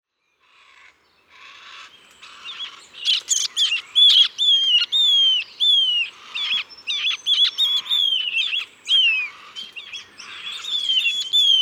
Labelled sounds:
Shining Bronze Cuckoo (Chrysococcyx lucidus)
- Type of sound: call
- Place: Forth, Devonport City Council, Tasmania, Australia
- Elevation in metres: 50
- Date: 2019-10-22 08:30
- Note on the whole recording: 4 birds that were chasing each other in a small patch of trees. One of the birds (female?) would bend down with spread wings while the other three would call and be aggressive towards each other. They would then take a short break and start again - lasted about 20 minutes before all the birds went their separate ways again